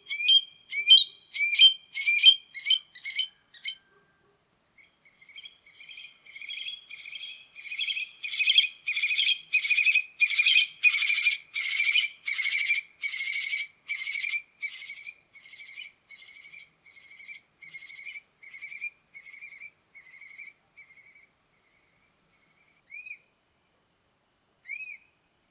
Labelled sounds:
Eurasian Stone-curlew (Burhinus oedicnemus)